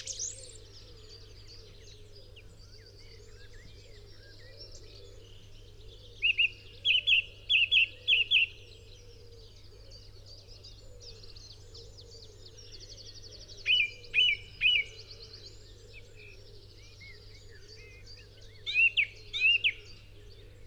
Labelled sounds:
Song Thrush (Turdus philomelos)
- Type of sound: song